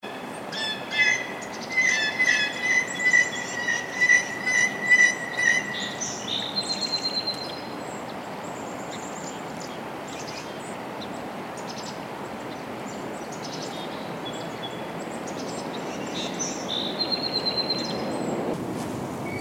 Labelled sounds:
Blue Jay (Cyanocitta cristata)
- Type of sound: song
- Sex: male
- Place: Dryden (near Ithaca), Tompkins County, New York, United States
- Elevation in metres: 320
- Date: 2021-04-07 08:00